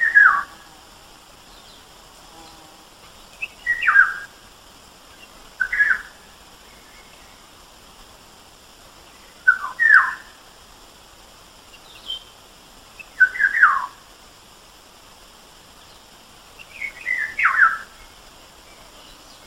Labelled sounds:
Eurasian Golden Oriole (Oriolus oriolus)
- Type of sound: song